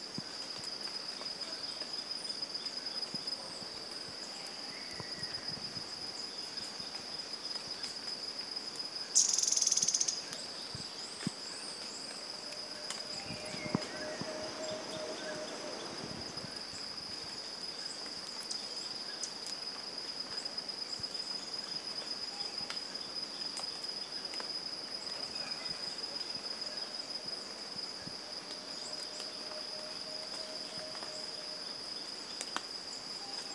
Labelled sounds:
Cinnamon Flycatcher (Pyrrhomyias cinnamomeus)
- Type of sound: song